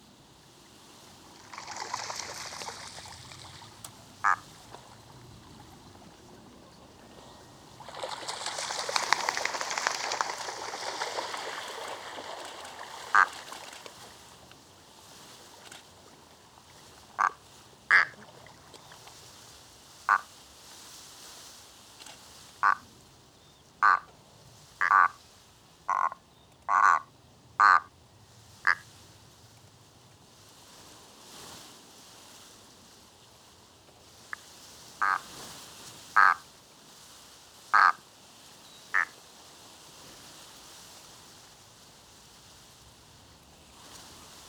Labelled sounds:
Red-throated Loon (Gavia stellata)
- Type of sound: alarm call, call, flight call
- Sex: female, male
- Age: juvenile
- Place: Stokkseyri, Southern Region, Iceland
- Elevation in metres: 0
- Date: 2018-08-16 20:00